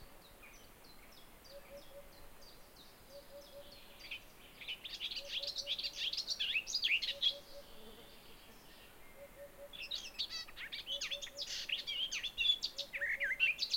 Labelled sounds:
Garden Warbler (Sylvia borin)
- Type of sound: song